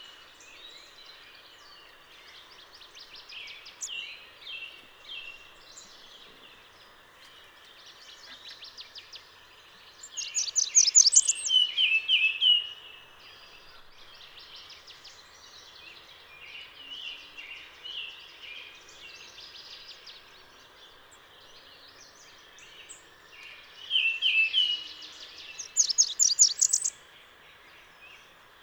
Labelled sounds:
Blackburnian Warbler (Setophaga fusca)